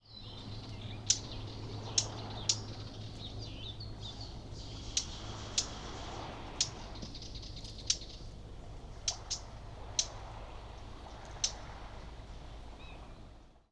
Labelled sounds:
Eurasian Blackcap (Sylvia atricapilla)
- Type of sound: call
- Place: Messinia (near Peroulia), Peloponnese, Peloponnisos Dytiki Ellada ke Ionio, Greece
- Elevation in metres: 40
- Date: 2019-04-04 07:00